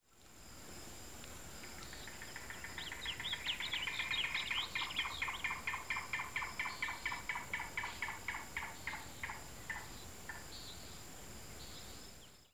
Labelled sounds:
Yellow-billed Cuckoo (Coccyzus americanus)
- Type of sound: song
- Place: Carrizo Canyon, Baca County, Colorado, United States
- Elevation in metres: 1500
- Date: 2016-06-09 19:42